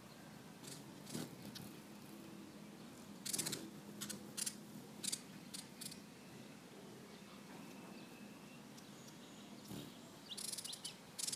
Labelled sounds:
Broad-billed Hummingbird (Cynanthus latirostris)